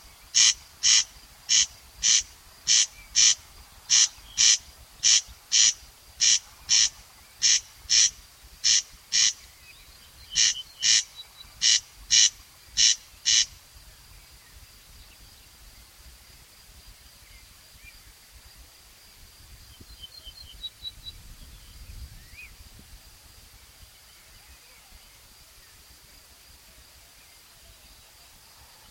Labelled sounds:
Corn Crake (Crex crex)
- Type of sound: song